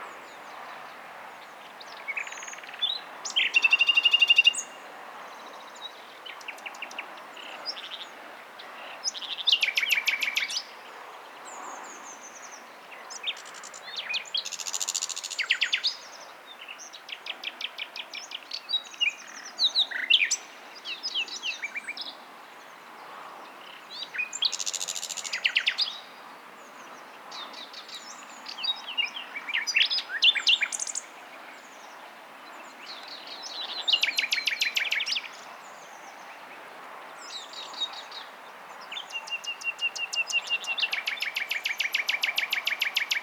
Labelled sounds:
Common Nightingale (Luscinia megarhynchos)
- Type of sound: song